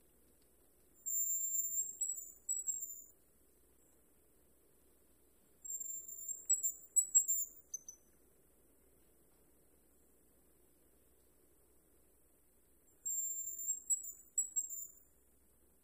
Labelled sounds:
Hazel Grouse (Tetrastes bonasia)
- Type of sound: song